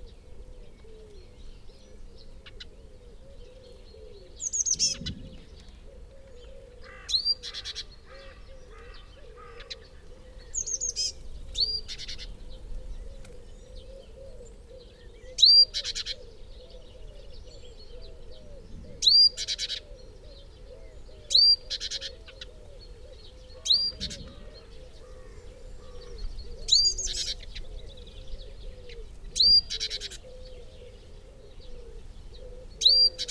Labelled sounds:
Great Tit (Parus major)
- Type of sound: call